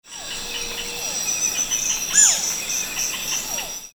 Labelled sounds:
Black-throated Grosbeak (Saltator fuliginosus)
- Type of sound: chamado
- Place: Mata do Pinto - Us. Serra Grande, Sao Jose da Laje-AL, Alagoas, Brazil
- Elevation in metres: 530
- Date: 2017-06-17 17:00